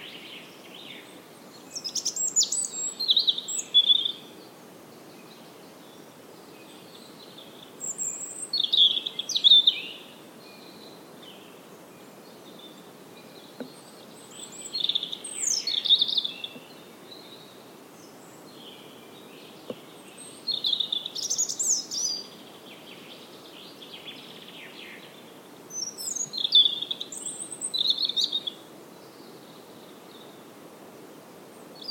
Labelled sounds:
European Robin (Erithacus rubecula)
- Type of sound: song